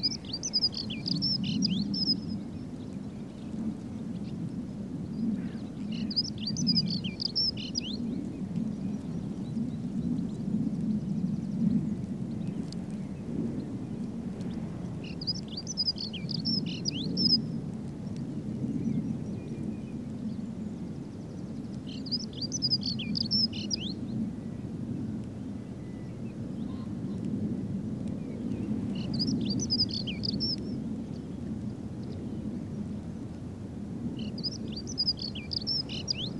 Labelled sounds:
Dunnock (Prunella modularis)